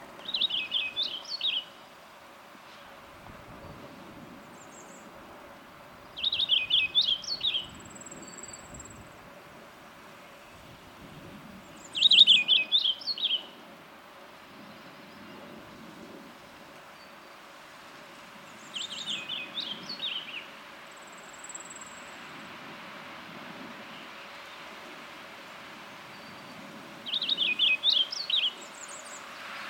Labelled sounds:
Purple Finch (Haemorhous purpureus)
- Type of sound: song
- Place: along Turbine Access Road, Dixville, Coos County, New Hampshire, United States
- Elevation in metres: 440
- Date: 2021-06-18 12:00